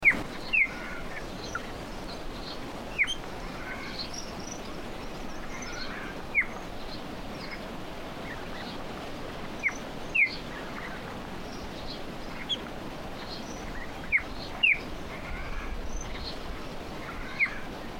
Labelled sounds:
Spot-winged Grosbeak (Mycerobas melanozanthos)
- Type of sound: call
- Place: Pangoot, Nainital, Uttarakhand, India
- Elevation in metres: 1938
- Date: 2016-03-06 08:30